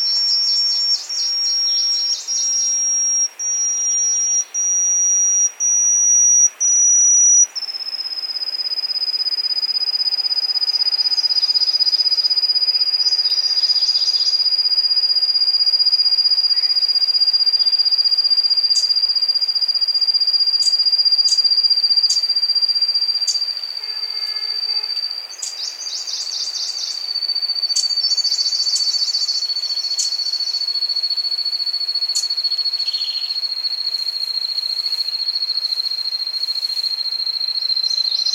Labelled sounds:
Yellow-bellied Bush Warbler (Horornis acanthizoides)